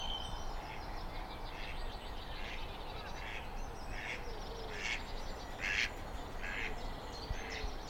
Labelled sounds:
Mallard (Anas platyrhynchos)
- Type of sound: flight call
- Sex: male
- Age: adult
- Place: Palmarsh (near Hythe), Kent, England, United Kingdom
- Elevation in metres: 0
- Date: 2023-04-28 08:00